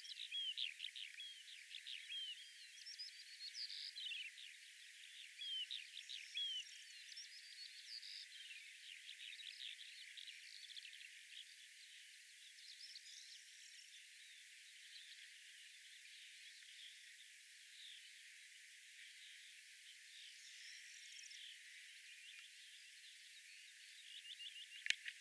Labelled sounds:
Eurasian Skylark (Alauda arvensis)